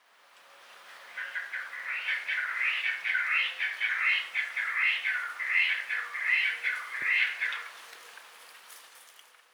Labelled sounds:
Ahanta Spurfowl (Pternistis ahantensis)
- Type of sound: song
- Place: Boukiak, Bignona, Casamance, Senegal
- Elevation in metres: 10
- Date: 2019-01-18 12:30